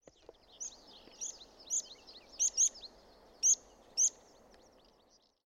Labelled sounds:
Water Pipit (Anthus spinoletta)
- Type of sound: call
- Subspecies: spinoletta
- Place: Passo Gardena, Trentino-Alto Adige, Italy
- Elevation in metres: 2200
- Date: 2022-06-23 06:00